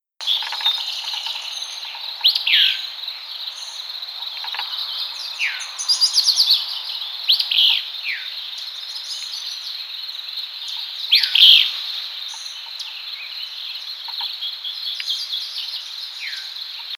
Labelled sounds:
Veery (Catharus fuscescens)
- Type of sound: call
- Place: Pahranagat National Wildlife Refuge, Lincoln County, Nevada, United States
- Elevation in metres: 1000
- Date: 2009-06-04 07:00
- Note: Same recording as Willow Flycatcher XC292295. Same individual as recordings XC277527, XC277528, and XC277529. Amplification, low and high pass filters used in Audacity